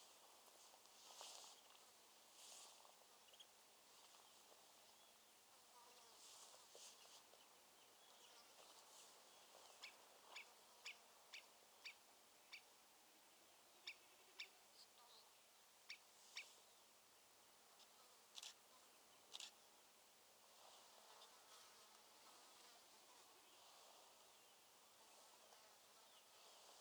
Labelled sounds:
Snow Bunting (Plectrophenax nivalis)